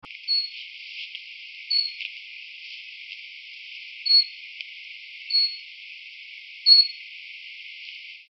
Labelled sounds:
Common Chiffchaff (Phylloscopus collybita)
- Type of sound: call
- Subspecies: tristis
- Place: Arles, France
- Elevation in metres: 0
- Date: 2014-03-14 18:30
- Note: The same bird than XC165746 & XC167861